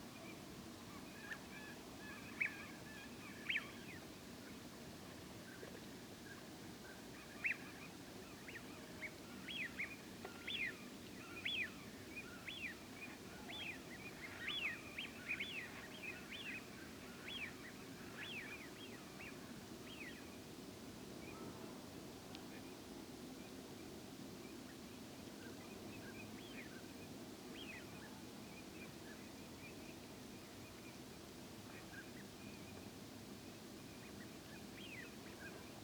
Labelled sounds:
Eurasian Wigeon (Mareca penelope)